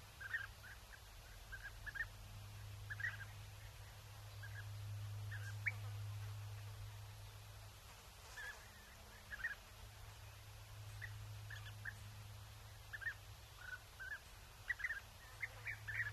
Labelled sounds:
European Bee-eater (Merops apiaster)